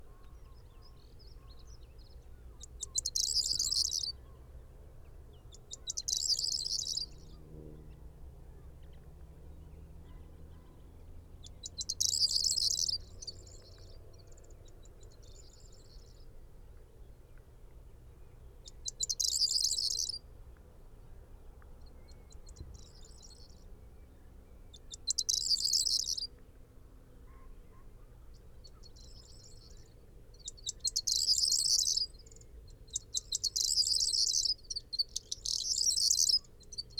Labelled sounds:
Corn Bunting (Emberiza calandra)
- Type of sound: song
- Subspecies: calandra
- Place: Ryedale District, (near Helperthorpe), North Yorkshire, England, United Kingdom
- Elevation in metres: 90
- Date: 2020-03-26 06:51